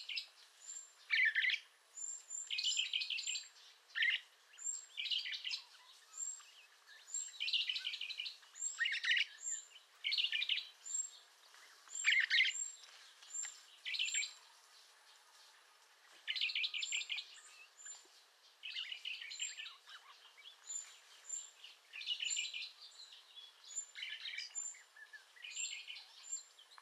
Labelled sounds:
Crissal Thrasher (Toxostoma crissale)
- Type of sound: call